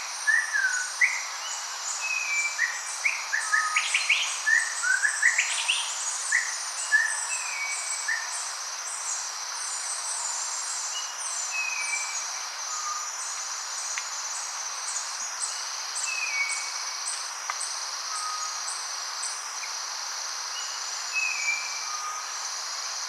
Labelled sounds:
Philippine Fairy-bluebird (Irena cyanogastra)
- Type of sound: song